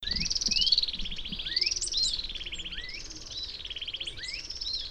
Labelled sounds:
Hunter's Cisticola (Cisticola hunteri)
- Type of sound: song
- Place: Met station Bandas, Mount Kenya Forest, Wilaya ya Nyeri, Kenya
- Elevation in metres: 3100
- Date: 2022-11-17 09:00